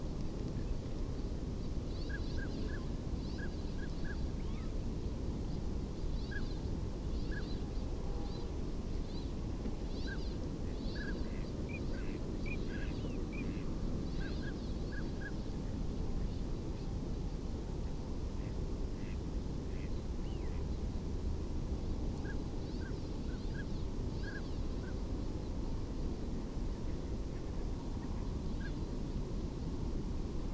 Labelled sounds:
Northern Pintail (Anas acuta)
- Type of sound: call
- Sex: male
- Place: Tacumshin Lake (East End), County Wexford, Ireland
- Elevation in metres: 0
- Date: 2023-01-28 01:00